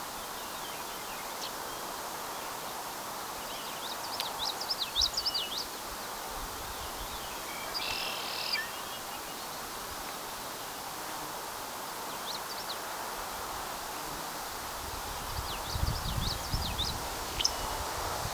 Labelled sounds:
Common Yellowthroat (Geothlypis trichas)
- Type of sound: call, song
- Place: Fire Brand Pass trail, GNP, Glacier County, Montana, United States
- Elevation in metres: 1600
- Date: 2017-06-25 12:56